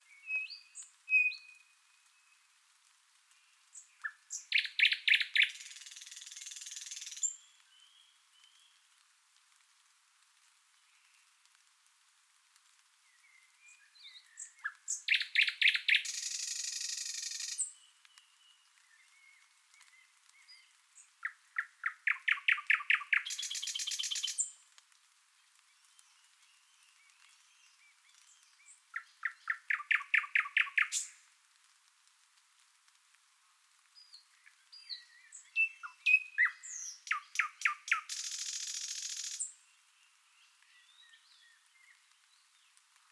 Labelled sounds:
Thrush Nightingale (Luscinia luscinia)
- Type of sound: song
- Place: Sandemar, Österhaninge, Södermanland, Sweden
- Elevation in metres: 10
- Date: 2019-06-08 21:57